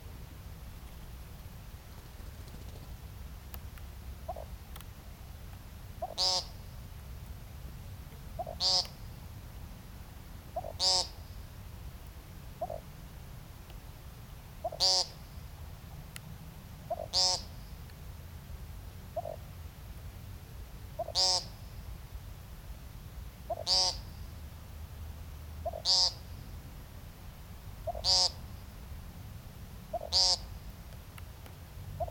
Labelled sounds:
American Woodcock (Scolopax minor)
- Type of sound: song
- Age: adult
- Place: Norfolk Airfield - 32M (near Norfolk), Norfolk County, Massachusetts, United States
- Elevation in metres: 40
- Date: 2020-03-24 19:30
- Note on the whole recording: No modifications to the recording other than editing away all of the extraneous stuff before and after I captured this series of "peents"